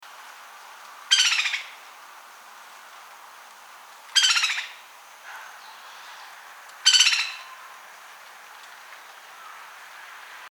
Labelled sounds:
White-naped Woodpecker (Chrysocolaptes festivus)
- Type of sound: call
- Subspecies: festivus
- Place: Melghat Tiger Reserve, Maharashtra, India
- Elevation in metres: 650
- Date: 2016-01-29 14:54